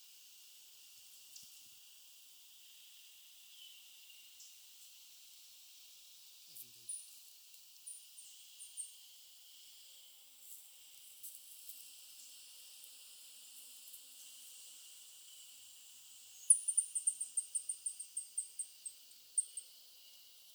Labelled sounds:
Ovenbird (Seiurus aurocapilla)